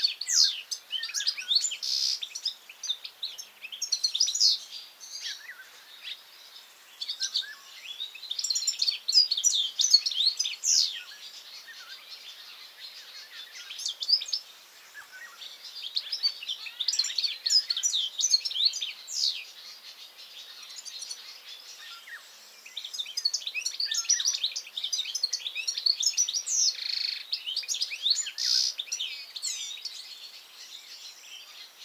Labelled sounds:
European Goldfinch (Carduelis carduelis)
- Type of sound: song